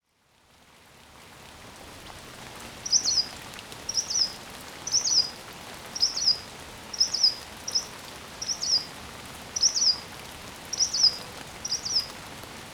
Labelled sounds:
Davison's Leaf Warbler (Phylloscopus intensior)
- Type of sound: call
- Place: Wu Wei Temple, Dali, Yunnan, China
- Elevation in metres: 2300
- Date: 2023-07-15 08:07